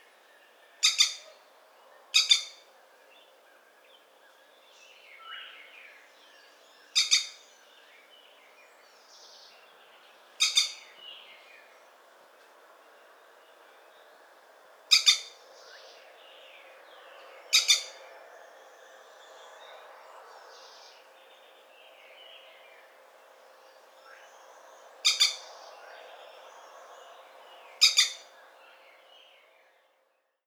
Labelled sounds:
White-tailed Jay (Cyanocorax mystacalis)
- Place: Jorupe NR, Loja, Ecuador
- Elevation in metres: 650
- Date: 2022-02-25 10:30